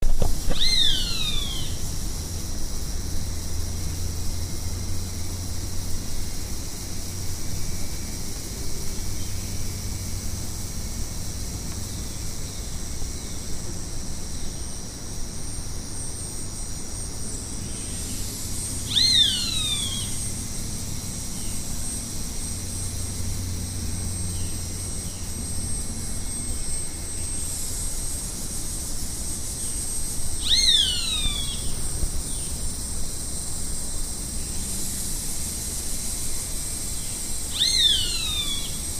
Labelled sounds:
Roadside Hawk (Rupornis magnirostris)
- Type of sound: call
- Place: Villavicencio, Meta, Colombia
- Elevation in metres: 650
- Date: 2013-01-26 08:00